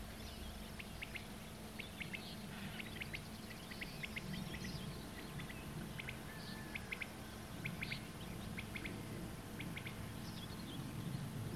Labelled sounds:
Common Quail (Coturnix coturnix)
- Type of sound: song
- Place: Castelo Rodrigo, Figueira de Castelo Rodrigo, Guarda, Portugal
- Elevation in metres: 750
- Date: 2015-06-07 07:00
- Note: three birds calling